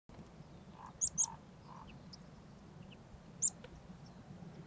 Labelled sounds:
Meadow Pipit (Anthus pratensis)
- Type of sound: flight call
- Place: Oder-Spree (near Storkow (Mark)), Brandenburg, Germany
- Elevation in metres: 40
- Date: 2018-10-18 08:21